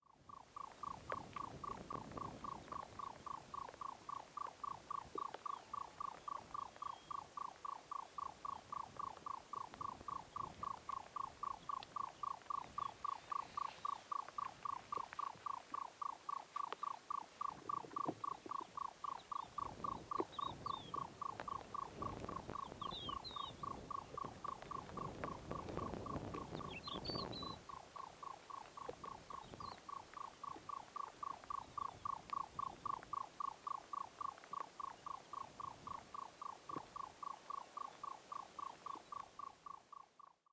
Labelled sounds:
Egyptian Nightjar (Caprimulgus aegyptius)
- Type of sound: song
- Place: Ajban Farm, United Arab Emirates
- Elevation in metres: 40
- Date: 2020-03-18 18:30
- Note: Singing male on ground in sandy desert at fairly close range; singing in response to playback. Several other singing birds, and a female, in vicinity as well. High pass filter (500Hz/12db) applied to reduce wind hum